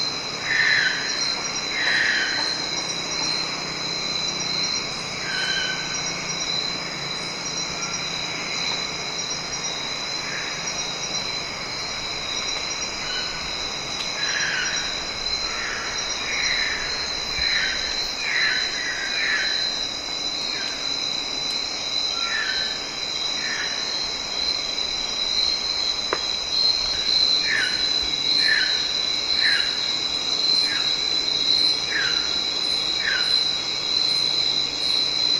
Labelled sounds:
Sulawesi Masked Owl (Tyto rosenbergii)
- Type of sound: call